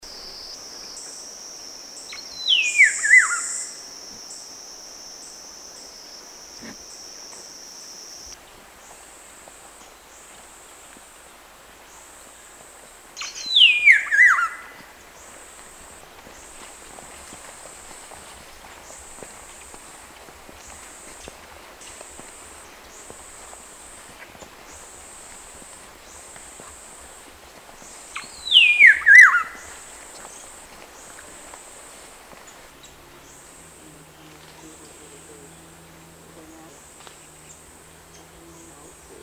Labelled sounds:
Maroon Oriole (Oriolus traillii)
- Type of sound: song
- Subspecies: traillii
- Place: Kori La, Mongar, Bhutan
- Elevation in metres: 2000
- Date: 2012-11-19 12:30
- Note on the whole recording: Several cuts of song spliced together. Filtered for bug noise. After playback of XC115238. The initial playback was several minutes earlier. Once the bird came close there was no need for it. Sitting up on a tall tree in mixed deciduous, semi-open woodland next to the road